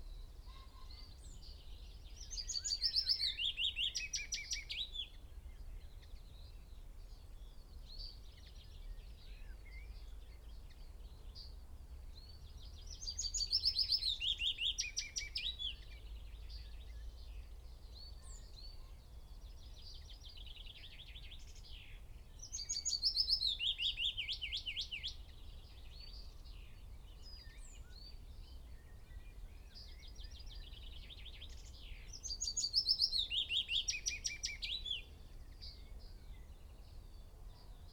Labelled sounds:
Willow Warbler (Phylloscopus trochilus)
- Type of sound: song